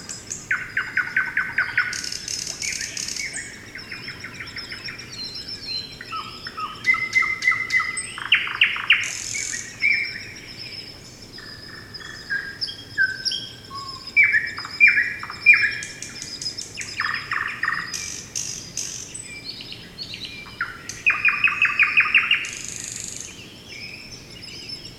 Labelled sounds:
Thrush Nightingale (Luscinia luscinia)
- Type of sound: song